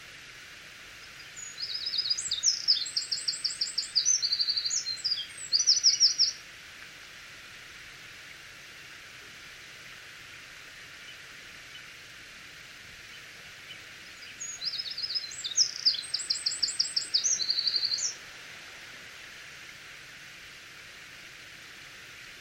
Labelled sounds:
Eurasian Wren (Troglodytes troglodytes)
- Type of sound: song
- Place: Bakkejord, Tromsø, Troms, Norway
- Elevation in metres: 30
- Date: 2014-04-21 06:00
- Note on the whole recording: Zoom H6 Telinga stereo - small parabola Renamed, wrong ID!